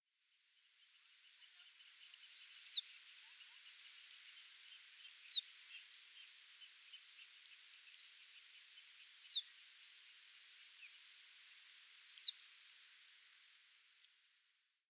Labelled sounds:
Horned Lark (Eremophila alpestris)
- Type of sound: call, flight call
- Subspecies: flava
- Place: De Cocksdorp, Texel, Noord-Holland, Netherlands
- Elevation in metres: 0
- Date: 2016-12-28 13:00